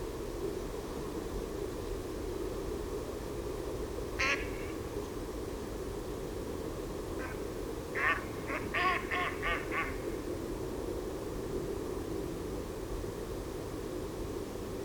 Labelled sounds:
Gadwall (Mareca strepera)
- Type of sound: flight call, nocturnal flight call
- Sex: female
- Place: Tjele, Viborg Municipality, Central Denmark Region, Denmark
- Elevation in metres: 10
- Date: 2022-10-08 22:30